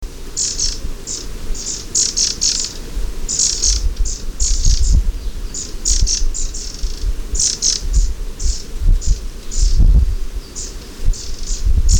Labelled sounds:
Long-tailed Tit (Aegithalos caudatus)
- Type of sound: call
- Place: Xialongmen National Forest Reserve, Beijing, China